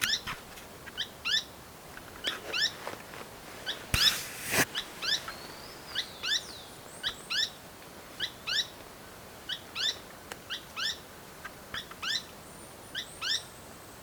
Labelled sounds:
Azara's Spinetail (Synallaxis azarae)
- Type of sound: song